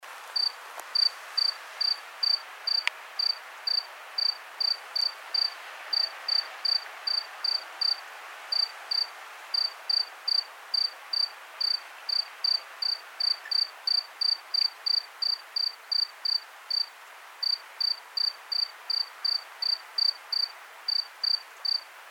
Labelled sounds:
Two-spotted Cricket (Gryllus bimaculatus)
- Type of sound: courtship song
- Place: Santa Cruz da Graciosa, Santa Cruz da Graciosa, Azores, Portugal
- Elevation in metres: 90
- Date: 2023-08-05 23:23